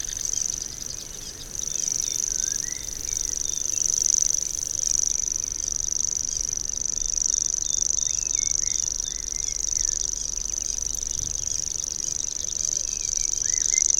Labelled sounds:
Sedge Warbler (Acrocephalus schoenobaenus)
- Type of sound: song